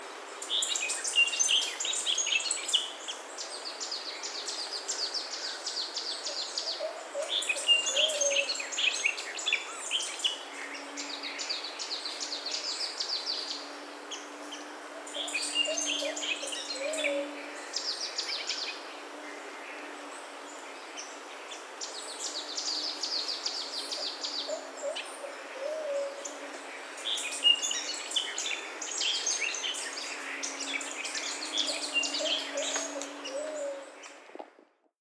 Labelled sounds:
Green-chinned Euphonia (Euphonia chalybea)
- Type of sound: song
- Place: Red Trail, Reserva Ecologica Guapiaçu, RJ, Brazil
- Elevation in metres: 700
- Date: 2015-10-24